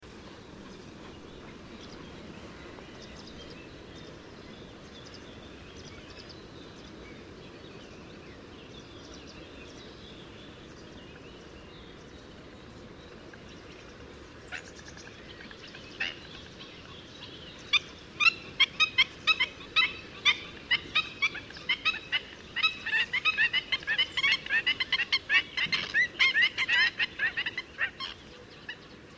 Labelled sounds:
Black-winged Stilt (Himantopus himantopus)
- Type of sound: call
- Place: Birieux, Ain, Auvergne-Rhône-Alpes, France
- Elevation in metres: 280
- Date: 2018-05-26 07:30